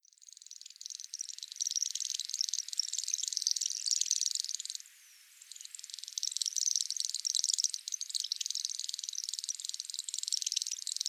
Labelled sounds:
Common Grasshopper Warbler (Locustella naevia)
- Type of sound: song
- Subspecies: naevia
- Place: Talasskiy Alatau mountains, South Kazakhstan province, Kazakhstan
- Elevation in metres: 1700
- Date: 2012-04-23 08:30